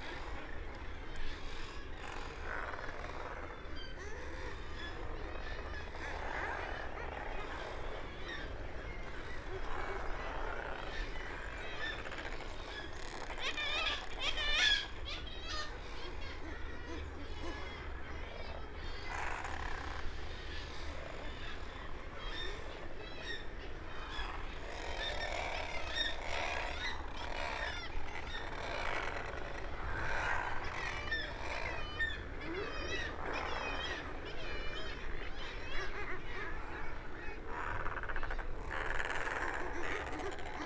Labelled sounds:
Razorbill (Alca torda)
- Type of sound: call